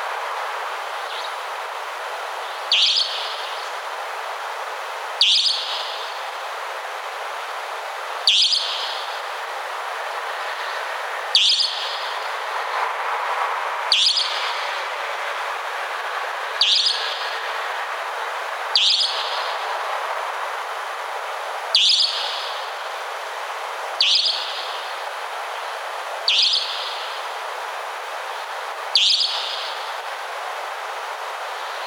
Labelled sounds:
Savanna Nightjar (Caprimulgus affinis)